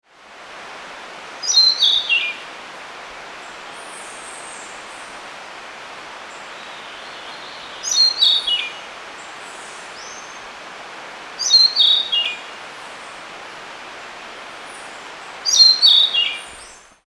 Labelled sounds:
Black-headed Nightingale-Thrush (Catharus mexicanus)
- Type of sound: song
- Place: Cusuco National Park, Honduras
- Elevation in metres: 1100
- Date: 2014-06-10 08:00
- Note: Note different inflections in song between other recordings of Black-headed Nightingale-thrush from the park. Common Bush Tanager 0:03, Brown-capped Vireo 0:06, Yellowish Flycatcher 0:10